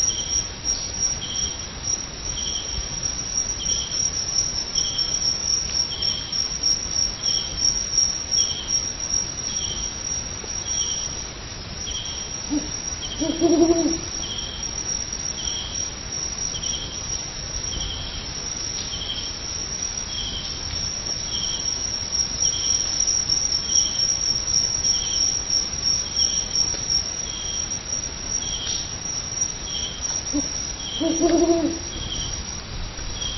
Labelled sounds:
Brown Wood Owl (Strix leptogrammica)
- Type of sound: song